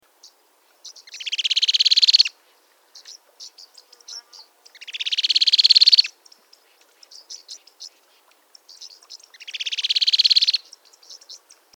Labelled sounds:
Cordilleran Canastero (Asthenes modesta)
- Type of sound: song
- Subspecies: australis
- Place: Embalse El Yeso, Chile
- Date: 2010-02-13 07:30